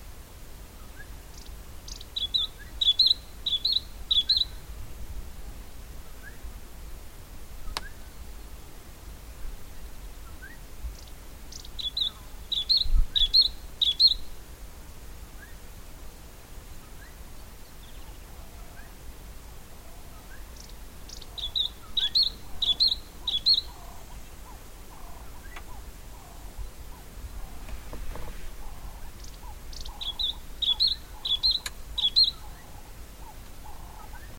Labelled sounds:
Long-billed Crombec (Sylvietta rufescens)
- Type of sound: call